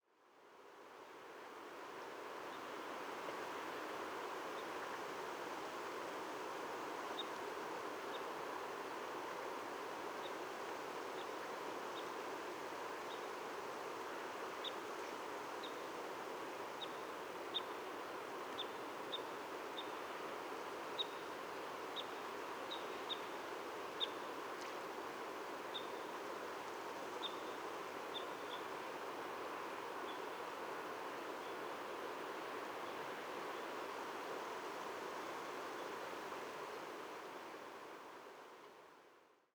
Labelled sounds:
Parrot Crossbill (Loxia pytyopsittacus)
- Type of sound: call, flight call
- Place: Robertsfors Ö, Robertsfors Municipality, Västerbottens län, Sweden
- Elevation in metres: 0
- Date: 2023-09-25 08:00
- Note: Calls from migrating bird